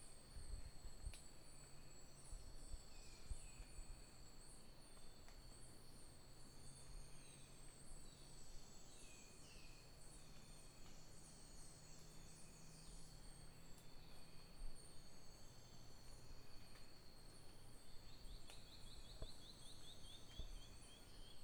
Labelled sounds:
Black Tinamou (Tinamus osgoodi)
- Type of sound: song